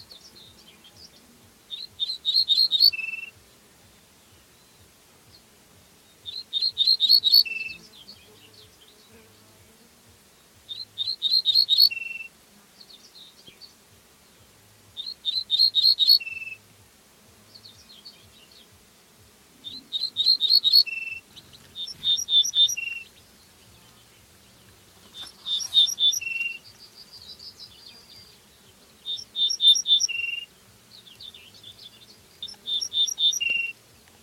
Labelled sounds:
Ortolan Bunting (Emberiza hortulana)
- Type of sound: song